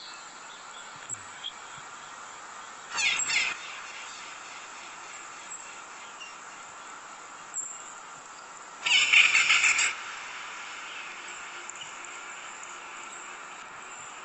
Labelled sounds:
Magellanic Woodpecker (Campephilus magellanicus)
- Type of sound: call
- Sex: male
- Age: adult
- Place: Lago Paimún, Huiliches, Neuquén, Argentina
- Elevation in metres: 950
- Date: 1999-02-05 14:00
- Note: Calls of a exposed perched male in the forest. In the background distant calls of a second unseen Magellanic Woodpecker